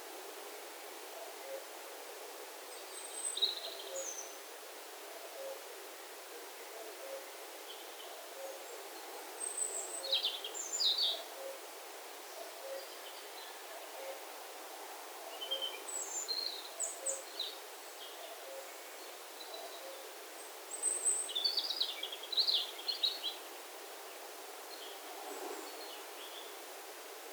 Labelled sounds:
European Robin (Erithacus rubecula)
- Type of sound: song